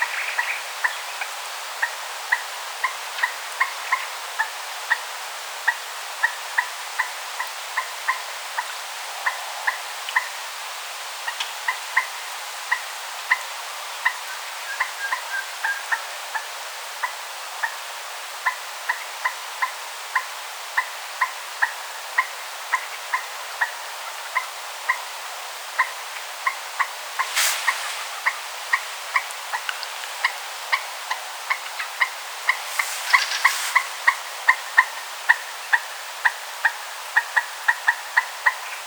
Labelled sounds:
Common Moorhen (Gallinula chloropus)
- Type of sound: call